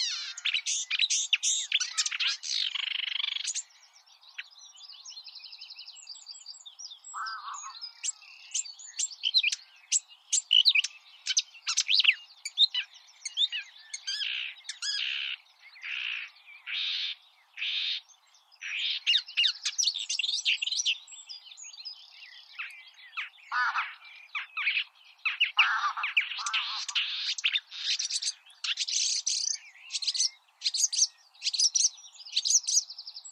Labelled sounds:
Marsh Warbler (Acrocephalus palustris)
- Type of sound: song